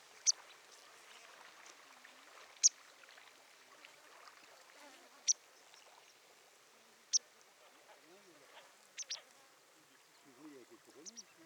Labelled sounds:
White Wagtail (Motacilla alba)
- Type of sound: flight call
- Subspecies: personata
- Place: Altanteel, Zereg, Khovd, Mongolia
- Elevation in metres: 1100
- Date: 2022-09-02 09:30